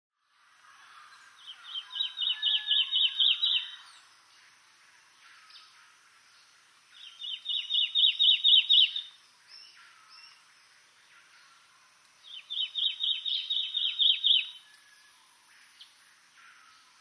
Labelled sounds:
Lemon-chested Greenlet (Hylophilus thoracicus)
- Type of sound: song
- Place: Matraca trail, Inirida, Guainia, Colombia
- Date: 2021-11-21 08:00